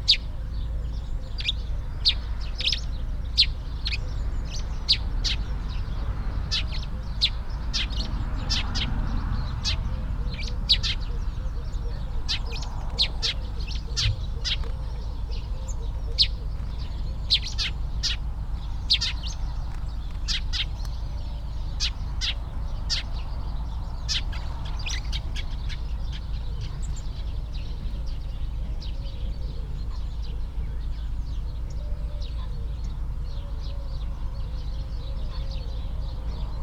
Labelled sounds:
Eurasian Tree Sparrow (Passer montanus)